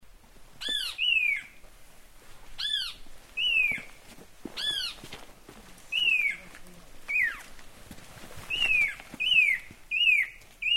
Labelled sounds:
Ocellated Tapaculo (Acropternis orthonyx)
- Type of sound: call, song
- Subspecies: orthonyx
- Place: Ventanas Peak Road, Jardin, Antioquia, W Andes, Colombia
- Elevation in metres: 2800
- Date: 2013-02-01 08:00